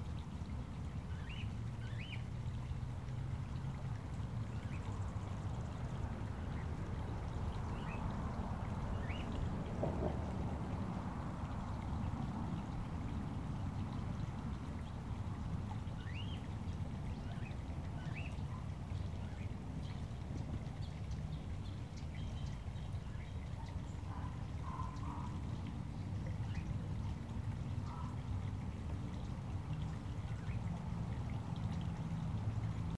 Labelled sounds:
Cockatiel (Nymphicus hollandicus)
- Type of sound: call